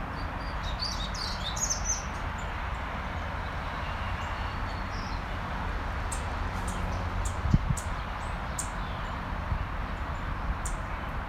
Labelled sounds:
Townsend's Warbler (Setophaga townsendi)